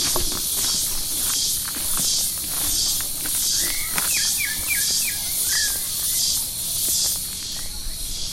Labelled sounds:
Pale-breasted Thrush (Turdus leucomelas)
- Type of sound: song
- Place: Guaduas, Cundinamarca, Colombia
- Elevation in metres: 950
- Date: 2017-02-10 18:00
- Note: same pair as XC381410. Cut was amplified